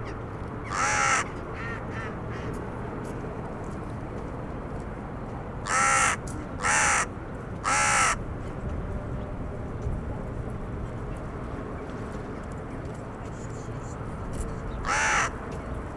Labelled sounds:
Hooded Crow (Corvus cornix)
- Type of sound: call